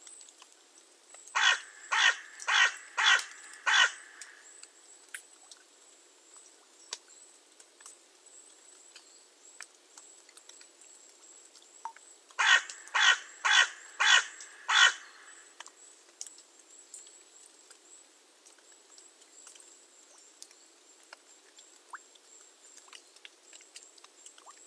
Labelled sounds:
Hooded Crow (Corvus cornix)
- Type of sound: call